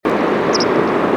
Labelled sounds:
White Wagtail (Motacilla alba)
- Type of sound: call
- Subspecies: alba
- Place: Baile na Cille, Cataibh, Na Gaidhealtachd, Scotland, United Kingdom
- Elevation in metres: 30
- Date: 2021-05-16 20:13